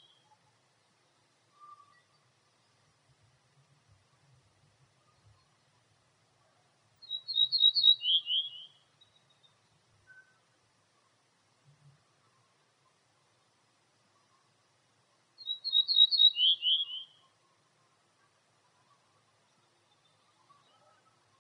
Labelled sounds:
Ortolan Bunting (Emberiza hortulana)
- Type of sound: song